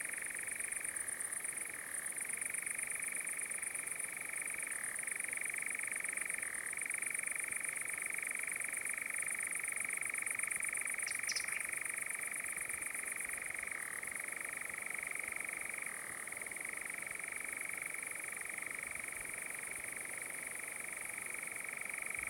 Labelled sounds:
European Nightjar (Caprimulgus europaeus)